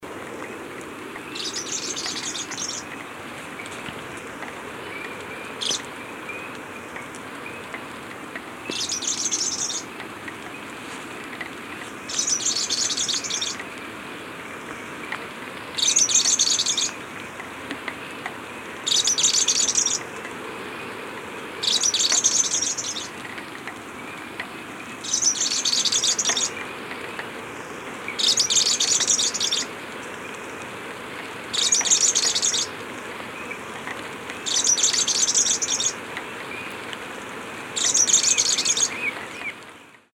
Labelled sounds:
Black Flowerpiercer (Diglossa humeralis)
- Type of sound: song
- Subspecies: aterrima
- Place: Chimborazo: Oregán, Ecuador
- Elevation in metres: 3145
- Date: 1993-02-09 05:55